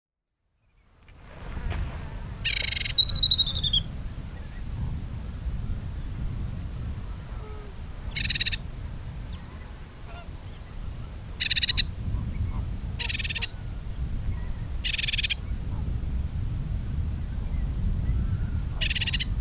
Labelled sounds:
Asian Desert Warbler (Curruca nana)
- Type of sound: call
- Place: Barr al Hikman, Oman
- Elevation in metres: 0
- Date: 2012-11-17 11:30